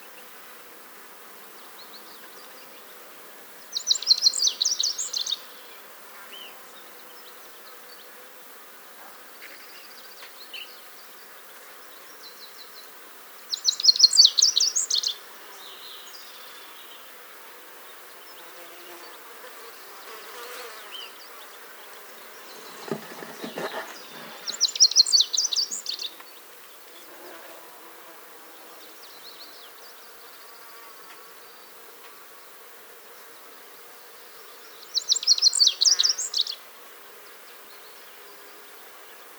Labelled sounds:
Lazuli Bunting (Passerina amoena)
- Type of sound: song